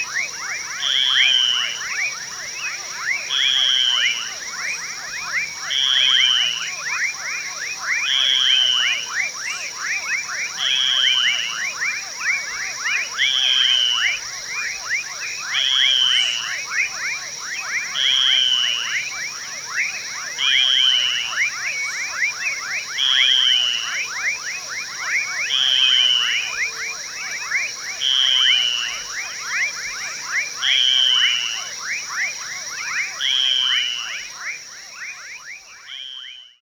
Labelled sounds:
Ocellated Crake (Micropygia schomburgkii)
- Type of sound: song